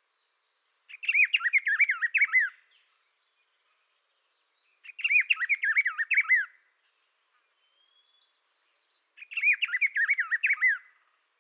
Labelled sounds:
Rufous-browed Peppershrike (Cyclarhis gujanensis)
- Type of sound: song